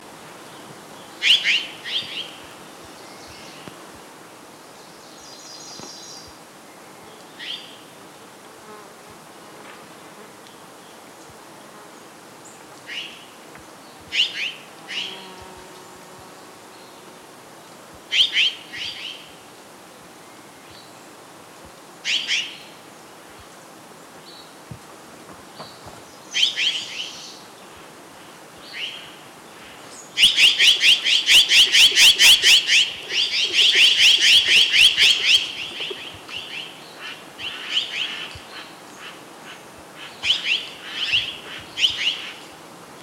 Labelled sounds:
Transvolcanic Jay (Aphelocoma ultramarina)
- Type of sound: call
- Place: Floripondio road, Volcan de Nieve, Jalisco, Mexico
- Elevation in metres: 2400
- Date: 2002-03-25 11:30
- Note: ID certainty 100%. (Archiv. tape 141 side B track 23 seq. A)